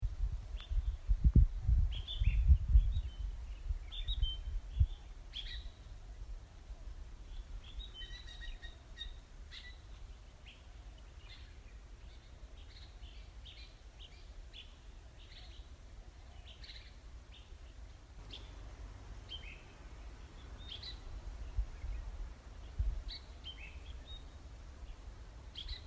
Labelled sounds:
Chestnut Bulbul (Hemixos castanonotus)
- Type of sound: call, song
- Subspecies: canipennis
- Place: Doumen-Hiking Trail, Kinmen, Taiwan
- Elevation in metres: 20
- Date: 2016-11-06 12:30